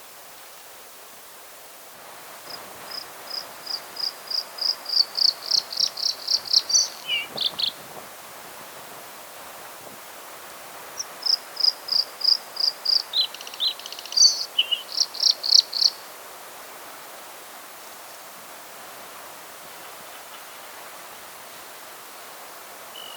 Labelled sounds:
Bluethroat (Luscinia svecica)
- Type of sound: song